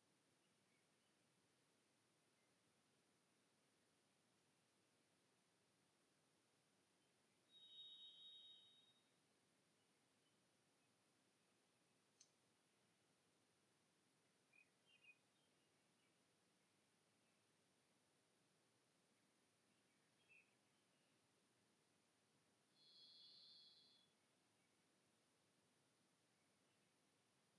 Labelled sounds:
Varied Thrush (Ixoreus naevius)
- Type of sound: song